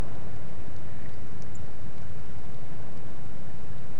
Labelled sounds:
Song Thrush (Turdus philomelos)
- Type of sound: nocturnal flight call
- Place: Carne, Wexford, County Wexford, Ireland
- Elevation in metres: 0
- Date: 2022-11-05 02:30